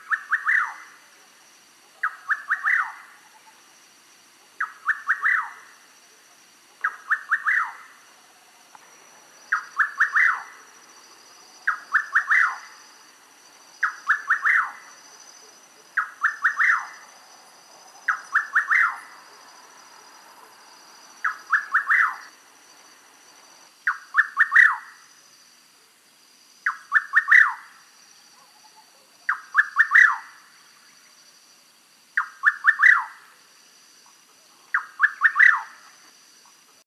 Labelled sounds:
Rufous Nightjar (Antrostomus rufus)
- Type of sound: song